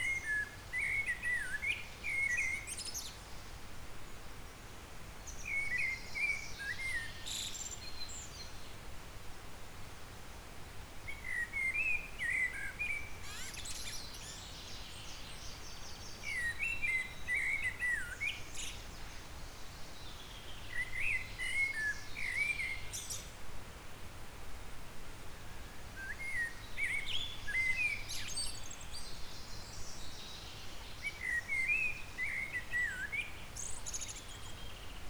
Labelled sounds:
Common Blackbird (Turdus merula)
- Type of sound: song